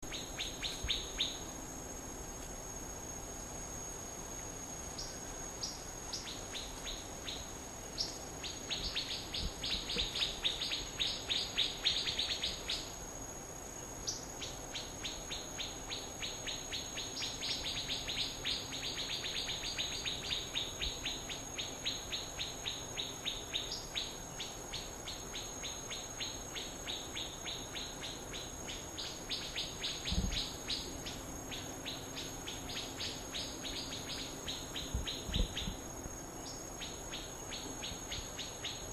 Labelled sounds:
Joyful Greenbul (Chlorocichla laetissima)
- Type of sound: call
- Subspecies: laetissima
- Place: Kericho Tea Estates, Kenya
- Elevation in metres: 2200
- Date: 2011-01-21